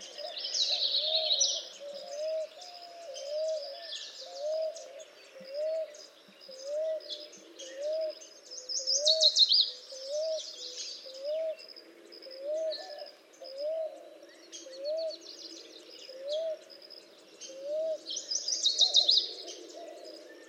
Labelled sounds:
Common Ground Dove (Columbina passerina)
- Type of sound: song